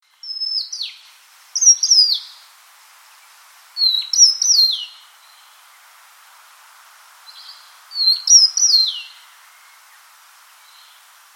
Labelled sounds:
Mountain Wagtail (Motacilla clara)
- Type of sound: song
- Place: Southwell district, upper Kariega River, Eastern Cape, South Africa
- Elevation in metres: 240
- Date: 2019-08-05 16:39
- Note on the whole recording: Calling from a quiet forested stream